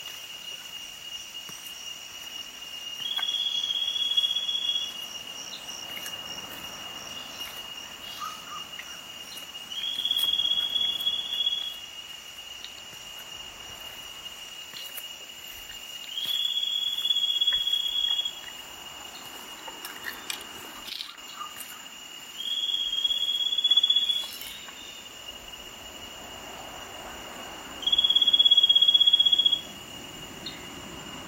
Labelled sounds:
Trilling Gnatwren (Ramphocaenus melanurus)
- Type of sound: song
- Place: Bahía Drake, Puntarenas, Costa Rica
- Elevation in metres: 40
- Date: 2020-01-23 08:00